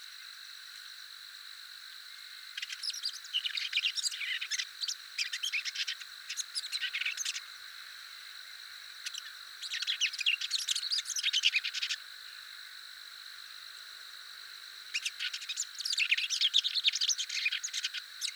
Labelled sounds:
House Wren (Troglodytes aedon)
- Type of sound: song